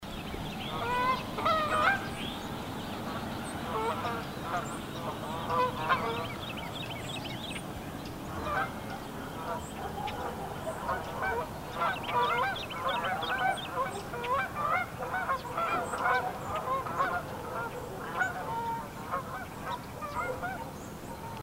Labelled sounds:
Canada Goose (Branta canadensis)
- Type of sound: call
- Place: Seven Islands Wildlife Refuge, Knoxville, Tennessee, United States
- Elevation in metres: 200
- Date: 2011-10-26
- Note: A beautiful skein rolling through the early morning mist. This recording does nothing to describe the scene